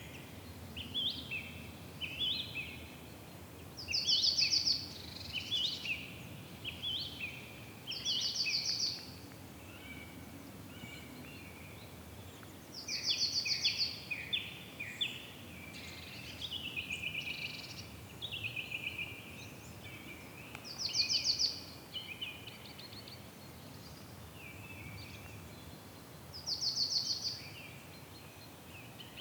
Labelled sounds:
Marsh Tit (Poecile palustris)
- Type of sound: song